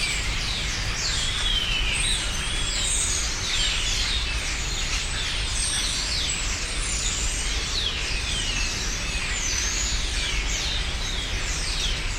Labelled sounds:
Spotless Starling (Sturnus unicolor)